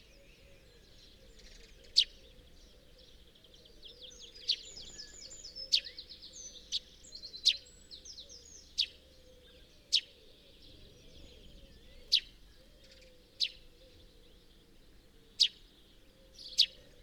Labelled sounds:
Eurasian Tree Sparrow (Passer montanus)
- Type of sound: call